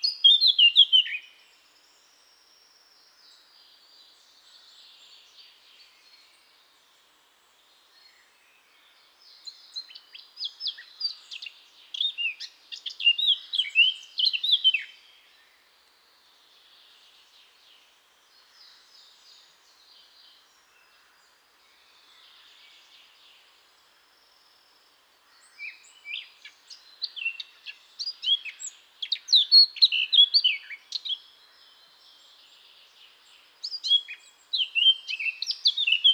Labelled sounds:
Eurasian Blackcap (Sylvia atricapilla)
- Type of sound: song